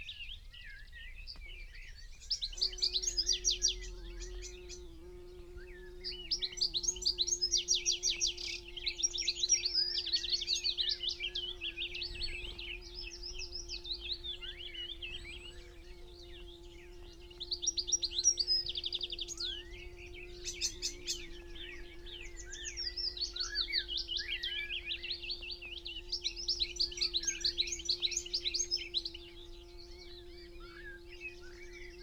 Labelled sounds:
European Goldfinch (Carduelis carduelis)
- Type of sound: song